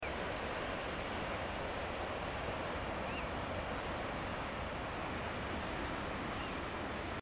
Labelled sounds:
Sooty Oystercatcher (Haematopus fuliginosus)
- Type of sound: call
- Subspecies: fuliginosus
- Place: Port Fairy, Victoria, Australia
- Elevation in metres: 10
- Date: 2016-04-03 11:00
- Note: A bird calling while flying over rocks and a beach